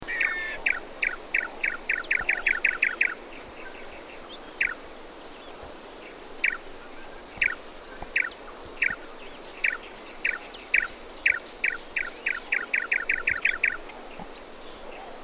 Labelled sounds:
Little Rush Warbler (Bradypterus baboecala)
- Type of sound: call, flight call
- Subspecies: tongensis
- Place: Malawi - Luwawa Forest Lodge area, Mzimba, Northern Region, Malawi
- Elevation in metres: 1600
- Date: 2015-11-28 10:26
- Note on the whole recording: Flight display and calls